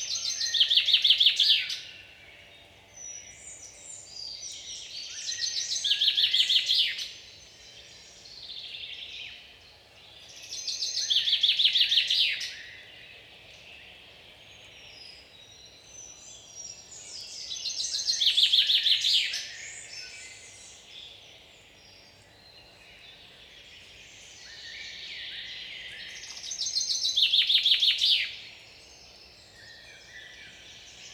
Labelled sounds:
Common Chaffinch (Fringilla coelebs)
- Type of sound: song